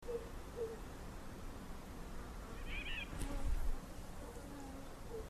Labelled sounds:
Eurasian Golden Oriole (Oriolus oriolus)
- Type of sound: alarm call
- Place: Sendim, Montalegre, Vila Real, Portugal
- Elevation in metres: 1100
- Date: 2018-07-08 14:08